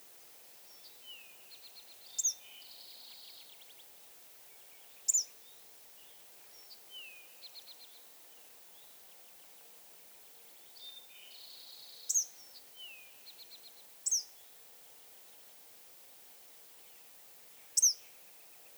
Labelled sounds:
Eastern Kingbird (Tyrannus tyrannus)
- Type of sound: call
- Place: Grayling Township (near Grayling), Crawford County, Michigan, United States
- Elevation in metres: 380
- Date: 2023-05-19 08:30